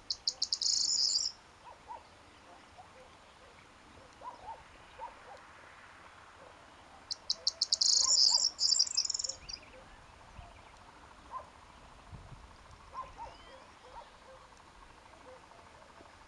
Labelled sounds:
Corn Bunting (Emberiza calandra)
- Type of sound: song